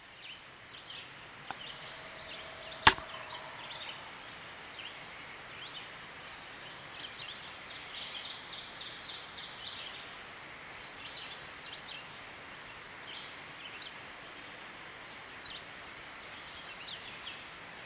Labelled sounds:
Eastern Screech Owl (Megascops asio)
- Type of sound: song
- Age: adult
- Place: Slade, Powell County, Kentucky, United States
- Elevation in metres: 240
- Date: 2023-05-10 07:50
- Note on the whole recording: Bird giving monotone trill from wooded hillside with rock outcroppings. Faintly heard